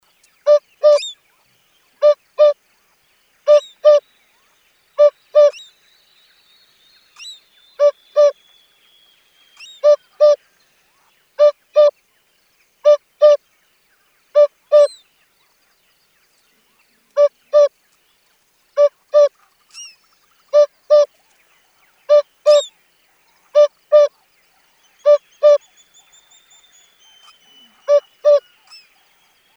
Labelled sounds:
African Cuckoo (Cuculus gularis)
- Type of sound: song
- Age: adult
- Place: Chilelemba, Mambwe, Eastern Province, Zambia
- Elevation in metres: 550
- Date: 1965-11-12 07:00